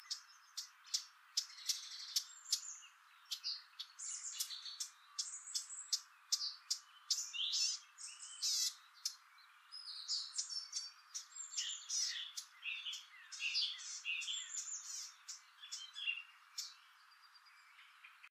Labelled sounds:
Eurasian Blackcap (Sylvia atricapilla)
- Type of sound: call
- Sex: male
- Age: adult
- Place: Dahme-Spreewald (near Heidesee), Brandenburg, Germany
- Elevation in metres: 40
- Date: 2020-04-28 06:57